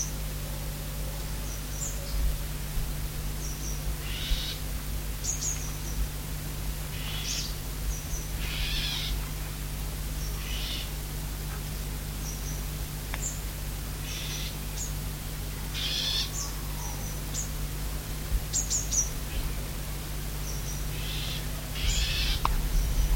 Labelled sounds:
Yellow-throated Bulbul (Pycnonotus xantholaemus)
- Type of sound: call